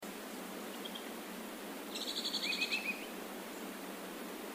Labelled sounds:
Greenish Tyrannulet (Phyllomyias virescens)
- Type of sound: song
- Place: Monte Alegre, Telêmaco Borba, Paraná, Brazil
- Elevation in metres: 850
- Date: 2011-07-21 07:00
- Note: FNJV 29920 - Casa da Floresta